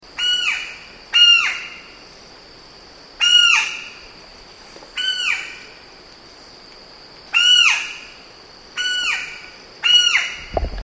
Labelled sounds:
White-bellied Woodpecker (Dryocopus javensis)
- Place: Mount Kitanglad, Mindanao, Philippines
- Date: 2009-05-01 10:00
- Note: upper slopes, pair calling